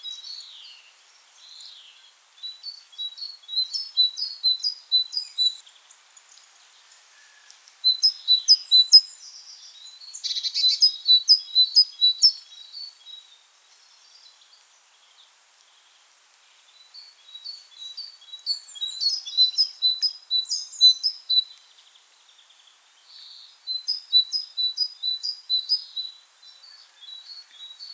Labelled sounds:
Great Tit (Parus major)